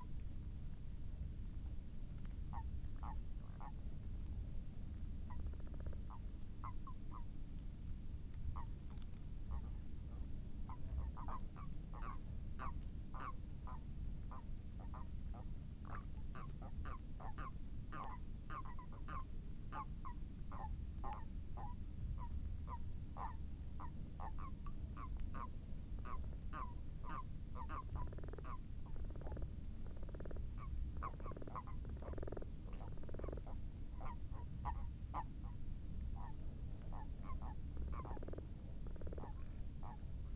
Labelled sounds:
Common Toad (Bufo bufo)
- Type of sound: advertisement call